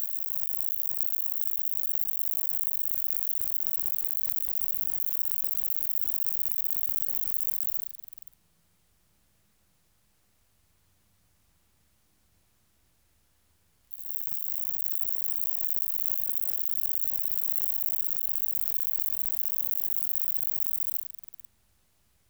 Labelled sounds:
Long-winged Conehead (Conocephalus fuscus)
- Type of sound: calling song